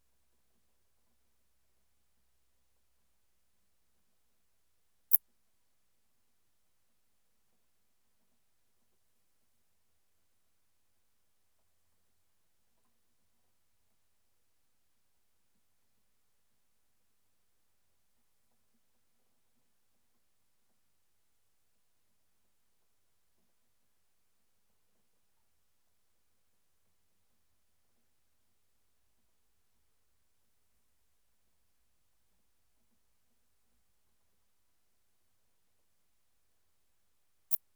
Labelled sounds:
Wartbiter (Decticus verrucivorus)
- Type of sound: calling song